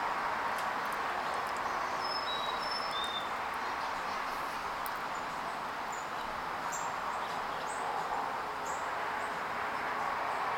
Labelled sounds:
Carolina Chickadee (Poecile carolinensis)